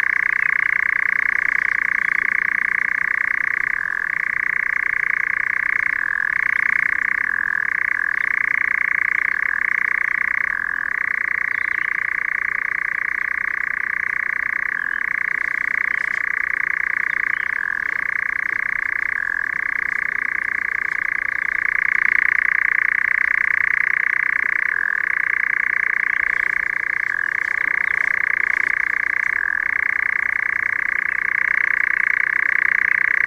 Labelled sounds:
European Nightjar (Caprimulgus europaeus)
- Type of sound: song